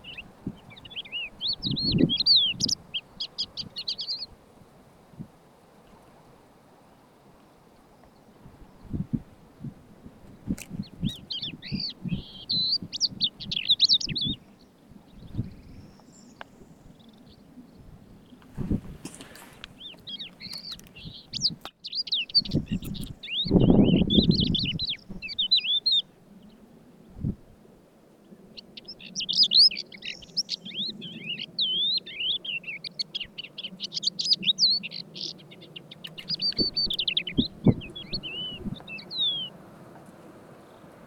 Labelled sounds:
Thekla's Lark (Galerida theklae)
- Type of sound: song